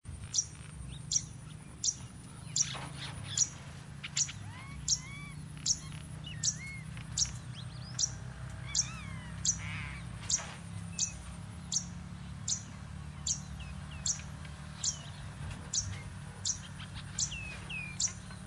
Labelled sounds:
Zitting Cisticola (Cisticola juncidis)
- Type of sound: call
- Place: Tambon Mae Tha, Amphoe Mae Tha, Chang Wat Lampang, Thailand
- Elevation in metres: 260
- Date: 2017-09-12 16:00